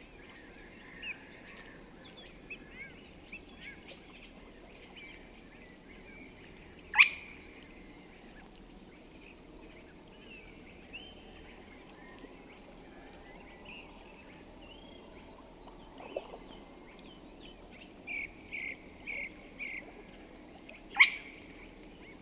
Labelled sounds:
Spotted Crake (Porzana porzana)
- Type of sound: song